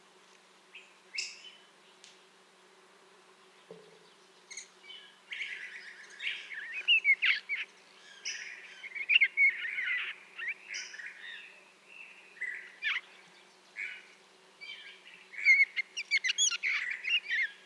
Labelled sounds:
Scott's Oriole (Icterus parisorum)
- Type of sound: subsong